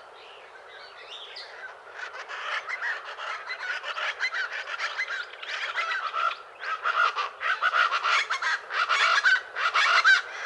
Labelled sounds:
Plain Chachalaca (Ortalis vetula)